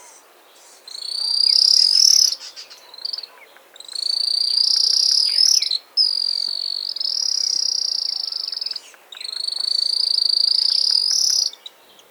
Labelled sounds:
Slender-billed Inezia (Inezia tenuirostris)
- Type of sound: song
- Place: Santuario de Flora y Fauna Los Flamencos, La Guajira, Colombia
- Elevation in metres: 0
- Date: 2018-12-05 08:30